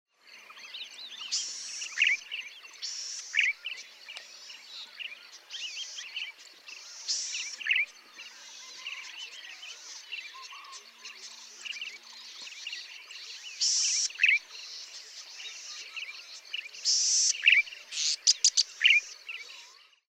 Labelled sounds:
Golden-headed Cisticola (Cisticola exilis)